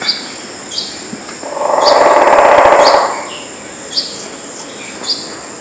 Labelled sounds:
Bamboo Woodpecker (Gecinulus viridis)
- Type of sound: drumming
- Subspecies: viridis
- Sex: male
- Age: adult
- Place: Ton Teng Waterfall Trail, Sri Phang Nga National Park, Thailand
- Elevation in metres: 70
- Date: 2024-03-06 07:00